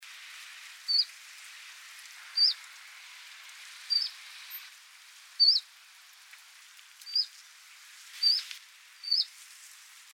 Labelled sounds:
Common Chiffchaff (Phylloscopus collybita)
- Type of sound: call
- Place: Kizil Agash NP, Azerbaijan
- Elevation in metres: -30
- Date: 2022-03-04 10:00